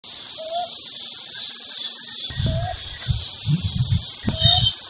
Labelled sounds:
Blue Ground Dove (Claravis pretiosa)
- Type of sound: song
- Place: Reserva do Setor Sítio de Recreio Caraíbas-Goiânia, Goiás, Brazil
- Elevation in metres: 750
- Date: 2018-12-06 8:32